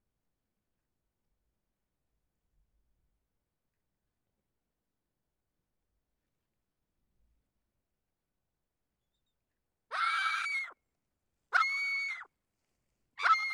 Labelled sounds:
Brown Skua (Stercorarius antarcticus)
- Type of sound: alarm call, call
- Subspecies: lonnbergi
- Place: Mayes island, France
- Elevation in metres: 20
- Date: 2022-11-20 10:00